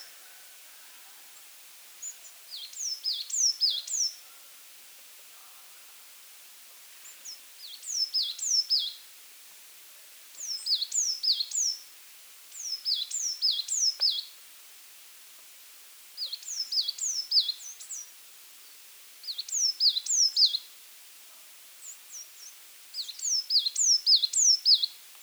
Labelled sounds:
Coal Tit (Periparus ater)
- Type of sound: song